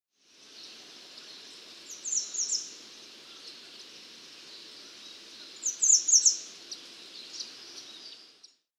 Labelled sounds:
Grey-chinned Minivet (Pericrocotus solaris)